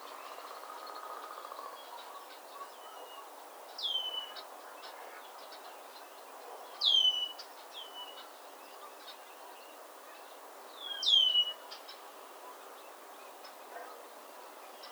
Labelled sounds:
Red-winged Blackbird (Agelaius phoeniceus)